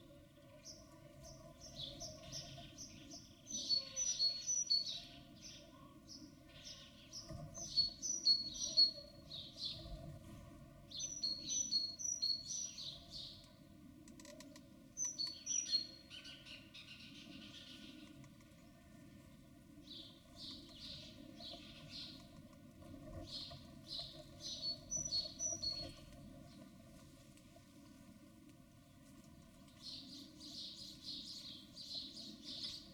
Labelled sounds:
House Sparrow (Passer domesticus)
- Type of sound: begging call, call, flight call, song, subsong
- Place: diedorf, kursana..domizil..'haus vinzenz'/schwaben, bayern, Germany
- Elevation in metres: 500
- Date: 2023-06-05